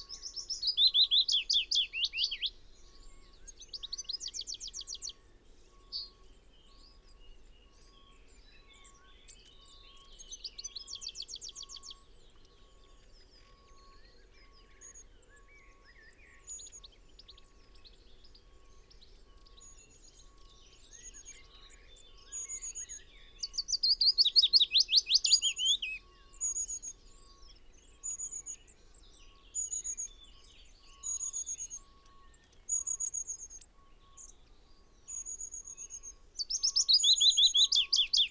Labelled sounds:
Willow Warbler (Phylloscopus trochilus)
- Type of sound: song